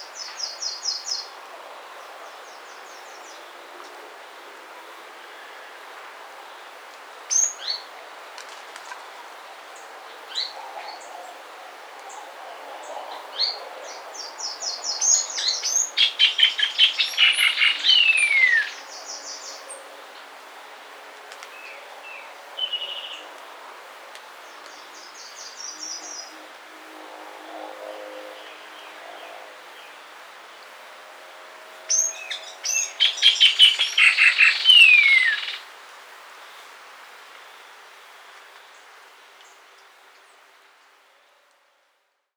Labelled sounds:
Black-winged Saltator (Saltator atripennis)
- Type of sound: song